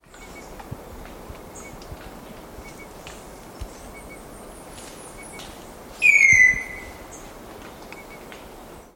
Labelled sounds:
Chestnut-crowned Antpitta (Grallaria ruficapilla)
- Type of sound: call
- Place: La Mucuy, Sierra Nevada NP, Merida, Venezuela
- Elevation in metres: 1700
- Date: 2010-01-15 00:00